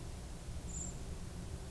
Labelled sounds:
Common Blackbird (Turdus merula)
- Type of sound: nocturnal flight call
- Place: Aichtal, Stuttgart, Baden-Württemberg, Germany
- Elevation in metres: 380
- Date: 2023-03-17 01:07
- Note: Nocmig. Recording not edited